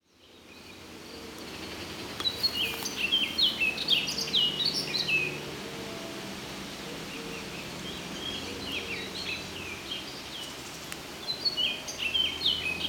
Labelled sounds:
Orchard Oriole (Icterus spurius)
- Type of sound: song
- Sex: male
- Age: juvenile
- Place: Crow Valley, Weld County, Colorado, United States
- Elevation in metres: 1500
- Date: 2021-06-30 7:31
- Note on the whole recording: Juvenile male singing from a different Cottonwood Tree near a dry stream. Two other males singing from the same area